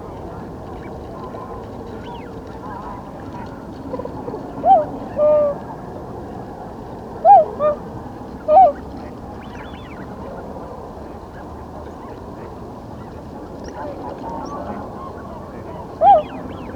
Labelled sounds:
Tundra Swan (Cygnus columbianus)